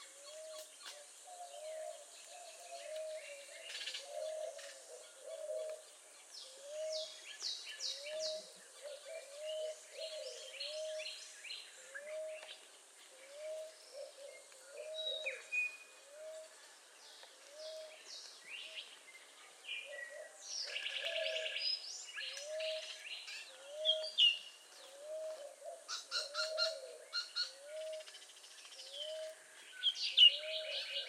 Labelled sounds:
Streak-backed Oriole (Icterus pustulatus)